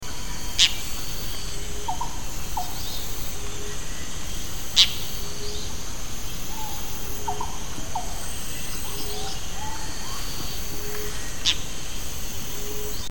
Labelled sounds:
Oriental Dollarbird (Eurystomus orientalis)
- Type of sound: call
- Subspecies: orientalis
- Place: Pinang Jatus, Gunung Lumut Protection Forest, East Kalimantan, Borneo, Indonesia
- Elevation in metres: 100
- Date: 2005-02-22
- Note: Early morning. Secondary forest at logged clearing on 'Gunung Antan'. Bird not seen